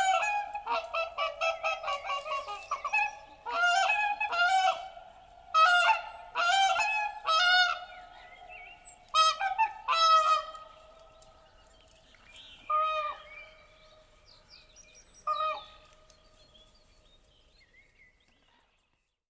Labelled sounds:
Whooper Swan (Cygnus cygnus)
- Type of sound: call